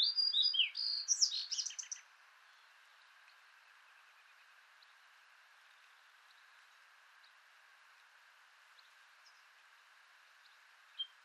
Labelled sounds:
Slate-colored Fox Sparrow (Passerella schistacea)